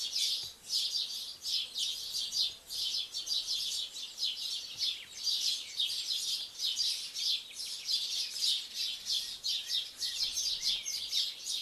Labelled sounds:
House Sparrow (Passer domesticus)